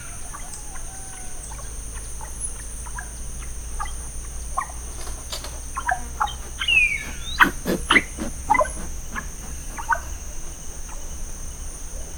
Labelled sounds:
Chestnut-headed Oropendola (Psarocolius wagleri)
- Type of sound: song
- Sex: male
- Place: Sansón Abajo, Darién, Panama
- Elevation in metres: 40
- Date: 2018-01-31 07:46
- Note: Sang, then continued singing as he flew directly overhead